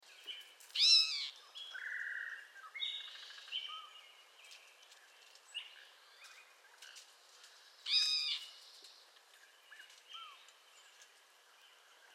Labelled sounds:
Spotted Towhee (Pipilo maculatus)
- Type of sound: call
- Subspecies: griseipygius
- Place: Reserva de la Chara Pinta (Tufted Jay Preserve), Sinaloa, Mexico
- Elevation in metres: 2100
- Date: 2019-04-20 17:45
- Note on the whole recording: calls from berry thickets, the one at 0:20 in flight; then, interval shortened at 0:22, probably the same individual, but several in these thickets